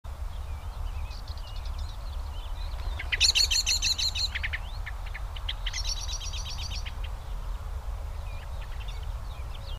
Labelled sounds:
Common Blackbird (Turdus merula)
- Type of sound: alarm call
- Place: espartinas, sevilla, andalucía, Spain
- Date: 2017-02-26